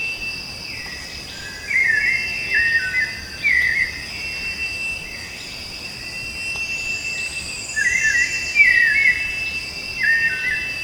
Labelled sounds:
White-necked Thrush (Turdus albicollis)
- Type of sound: song